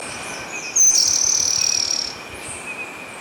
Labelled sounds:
White-sided Flowerpiercer (Diglossa albilatera)
- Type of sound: call
- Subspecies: albilatera
- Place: El Morro road, Merida, Venezuela
- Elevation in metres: 2000
- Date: 2000-07-29 09:00
- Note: ID certainty 90%. (Archiv. tape 113 side B track 47 seq. B)